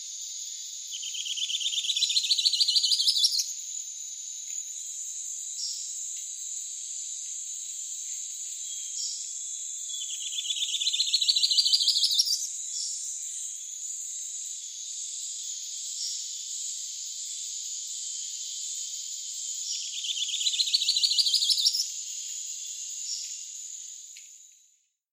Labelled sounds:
Wedge-billed Woodcreeper (Glyphorynchus spirurus)
- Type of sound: song
- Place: Reserva Mangaloma, Pichincha, Ecuador
- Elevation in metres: 850
- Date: 2015-04-01 17:30